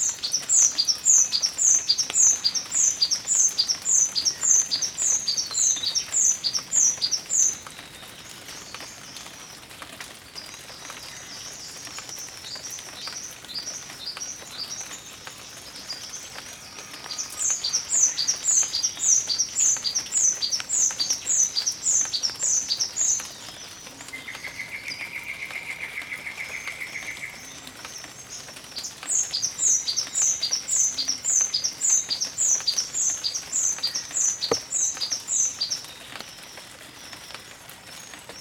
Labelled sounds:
White-browed Scrubwren (Sericornis frontalis)
- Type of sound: song